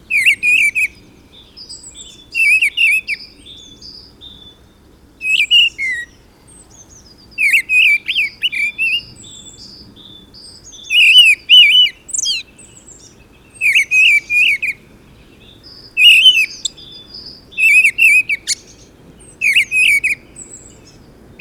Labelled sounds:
Mistle Thrush (Turdus viscivorus)
- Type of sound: song